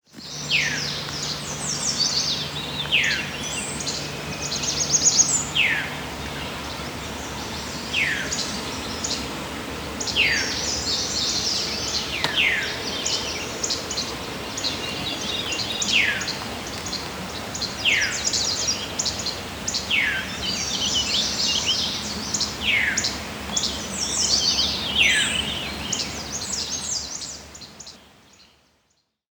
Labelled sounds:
Veery (Catharus fuscescens)
- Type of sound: call
- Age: adult
- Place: George W. Meade SWA, Marathon County, Wisconsin, United States
- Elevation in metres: 340
- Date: 2023-06-22 7:23